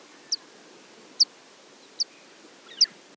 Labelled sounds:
Water Pipit (Anthus spinoletta)
- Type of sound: call
- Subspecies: blakistoni
- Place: Bayankhongorijn Khukh Nuur peak, Mongolia
- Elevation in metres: 3100
- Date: 2013-06-03 08:30